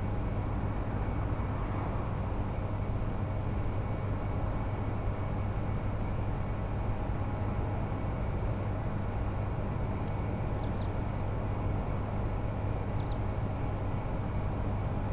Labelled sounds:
Wood Sandpiper (Tringa glareola)
- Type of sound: nocturnal flight call